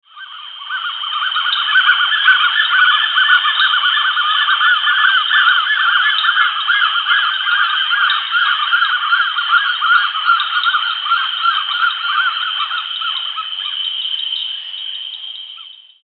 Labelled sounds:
Bushy-crested Hornbill (Anorrhinus galeritus)
- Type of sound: call
- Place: Bala, Thailand
- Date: 2003-07-23